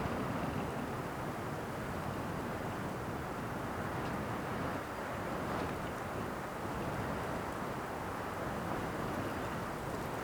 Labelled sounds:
African Desert Warbler (Curruca deserti)